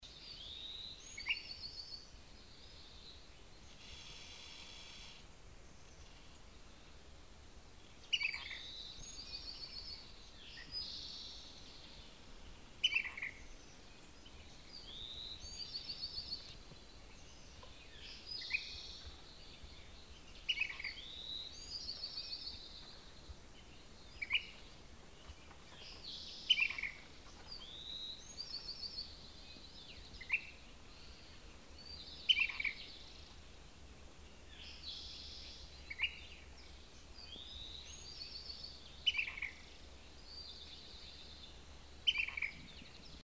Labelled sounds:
Ash-throated Flycatcher (Myiarchus cinerascens)
- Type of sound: dawn song
- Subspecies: cinerascens
- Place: Pinery Canyon, Chiricahua Mountains, Cochise County, Arizona, United States
- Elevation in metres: 1700
- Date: 2008-05-14 05:10